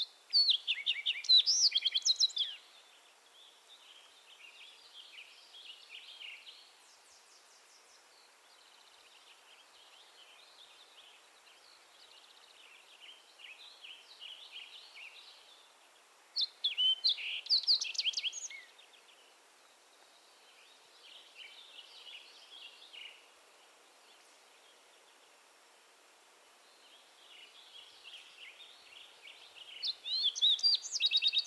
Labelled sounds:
Thick-billed Fox Sparrow (Passerella megarhyncha)
- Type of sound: song